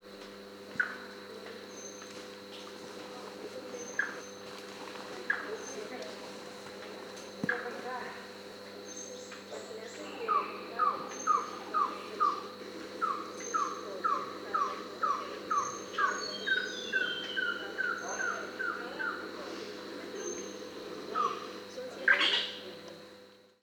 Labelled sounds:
Red-headed Trogon (Harpactes erythrocephalus)
- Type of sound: call, song
- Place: Phong Nha-Ke Bang National Park, Bo Trach District, Quang Binh province, Vietnam
- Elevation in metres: 260
- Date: 2013-01-13 12:10